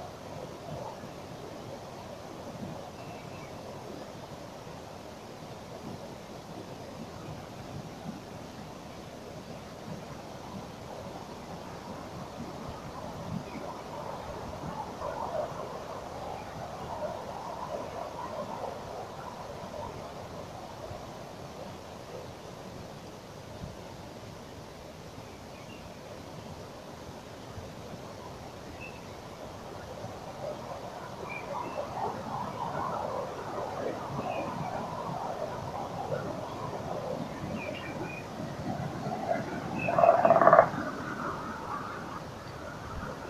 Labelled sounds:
Grey-headed Woodpecker (Picus canus)
- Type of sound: drumming